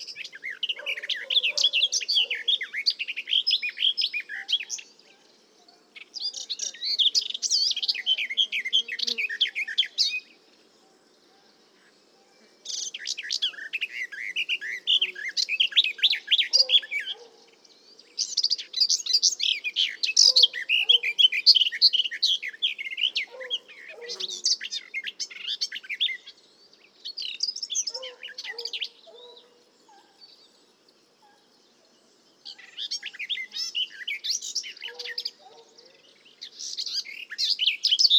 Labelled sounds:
Garden Warbler (Sylvia borin)
- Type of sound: song